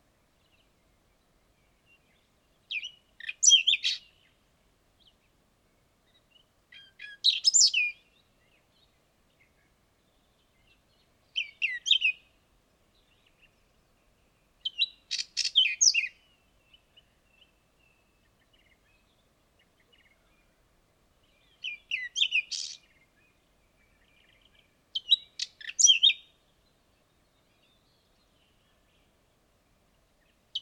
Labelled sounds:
Whinchat (Saxicola rubetra)
- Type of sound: song